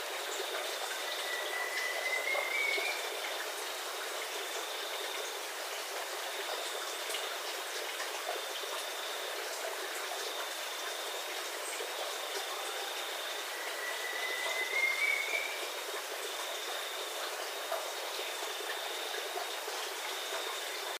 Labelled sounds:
Speckle-breasted Antpitta (Cryptopezus nattereri)
- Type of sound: song